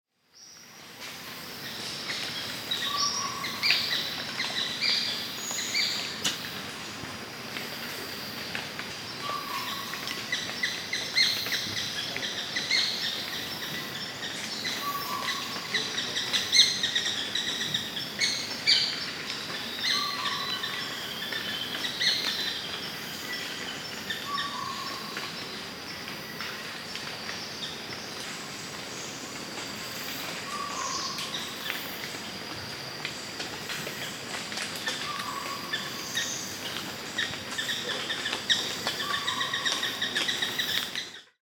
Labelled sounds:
Grey-rumped Treeswift (Hemiprocne longipennis)
- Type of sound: call
- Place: near Nepenthes Camp, Maliau Basin, Sabah, Malaysia
- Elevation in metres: 1000
- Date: 2015-07-27 08:00